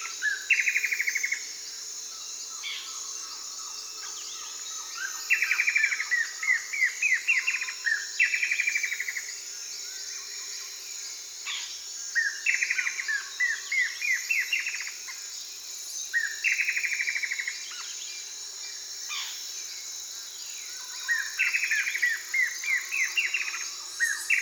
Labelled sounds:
Blackish Antbird (Cercomacroides nigrescens)
- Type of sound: duet